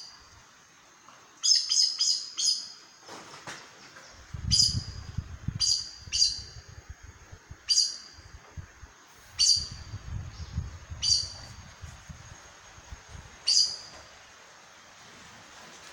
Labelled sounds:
Collared Aracari (Pteroglossus torquatus)
- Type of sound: song